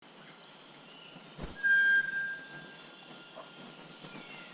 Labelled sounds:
Cinereous Tinamou (Crypturellus cinereus)
- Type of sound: call
- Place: Cujubim, Rondônia, Brazil
- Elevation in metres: 110
- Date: 2014-11-13 06:00
- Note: FCF1140 - Fonoteca Casa da Floresta